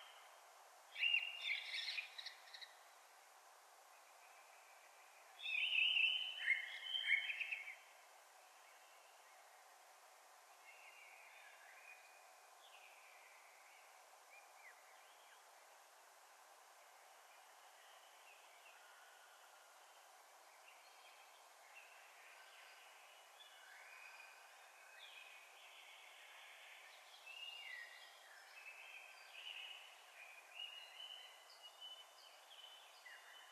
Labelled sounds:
Chinese Blackbird (Turdus mandarinus)